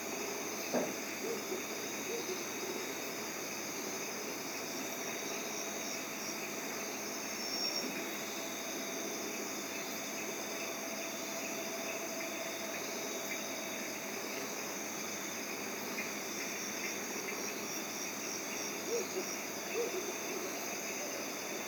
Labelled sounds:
African Wood Owl (Strix woodfordii)